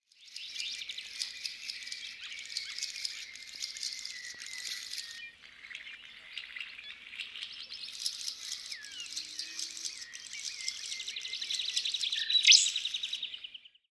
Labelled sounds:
Restless Flycatcher (Myiagra inquieta)
- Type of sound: call, grinding call
- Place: Irymple, New South Wales, Australia
- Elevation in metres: 190
- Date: 2013-10-10 09:30